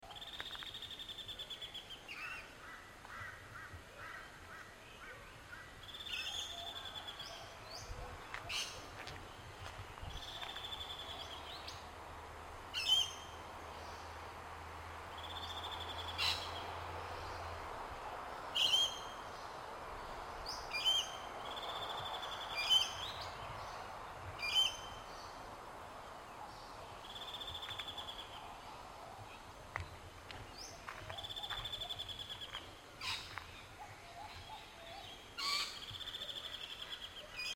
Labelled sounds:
Forest Kingfisher (Todiramphus macleayii)
- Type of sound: call
- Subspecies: incinctus
- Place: Mudgeeraba, Queensland, Australia
- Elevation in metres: 10
- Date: 2014-12-24 07:00